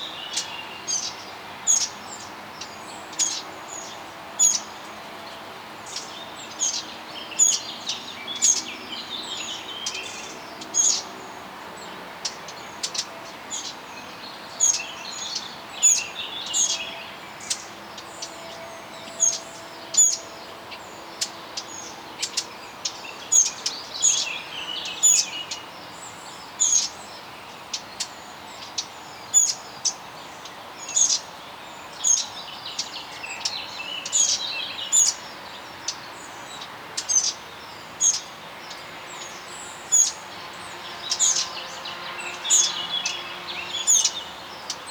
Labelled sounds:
Eurasian Blackcap (Sylvia atricapilla)
- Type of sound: begging call